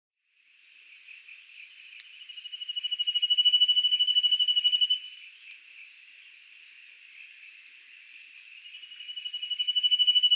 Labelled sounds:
Trilling Cisticola (Cisticola woosnami)
- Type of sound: song
- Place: Mutinondo Wilderness area, Northern Province, Zambia
- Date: 2017-12-14 06:15